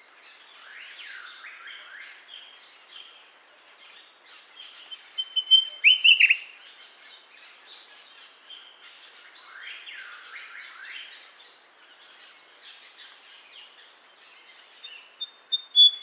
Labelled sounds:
Grey-bellied Tesia (Tesia cyaniventer)
- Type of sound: song